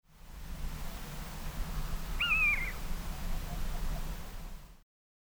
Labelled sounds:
Common Buzzard (Buteo buteo)
- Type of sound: call
- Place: Gmina Janowiec Kościelny, nidzicki, warmińsko-mazurskie, Poland
- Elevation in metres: 130
- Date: 2018-11-17 08:30